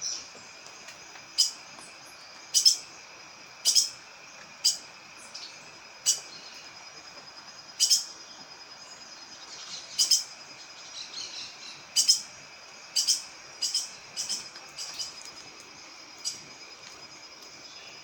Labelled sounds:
Blue-black Grosbeak (Cyanoloxia cyanoides)
- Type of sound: call